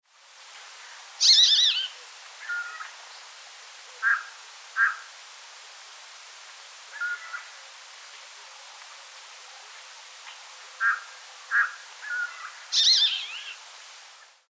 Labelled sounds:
Black-eared Seedeater (Crithagra mennelli)
- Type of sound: call
- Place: Kasanka National Park, Zambia
- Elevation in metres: 1200
- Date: 2020-05-14